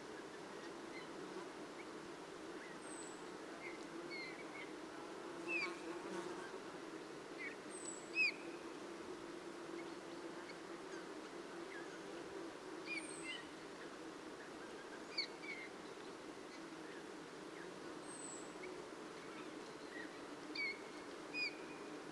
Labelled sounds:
Eurasian Bullfinch (Pyrrhula pyrrhula)
- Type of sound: call